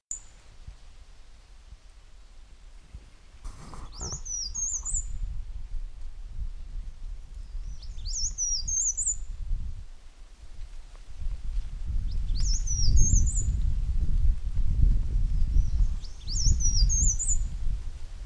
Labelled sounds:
Rote Leaf Warbler (Phylloscopus rotiensis)
- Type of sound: song
- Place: Daurendale, Roti Island, Indonesia
- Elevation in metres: 30
- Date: 2009-07-30 09:00
- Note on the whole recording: Undescribed taxon